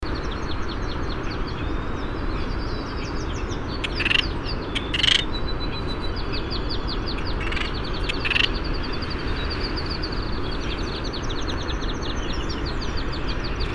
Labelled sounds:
Black Noddy (Anous minutus)
- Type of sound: call, flight call
- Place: United States Sand Island Midway Atoll, United States
- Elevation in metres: 10
- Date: 2012-03-16 14:00